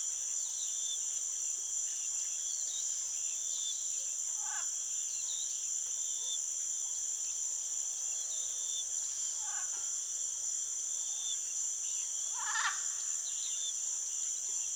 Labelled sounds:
Yellow-headed Amazon (Amazona oratrix)